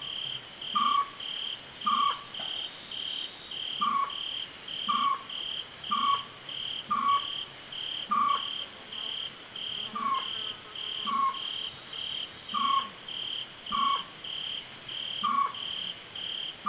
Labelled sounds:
Chestnut-headed Crake (Rufirallus castaneiceps)
- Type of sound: song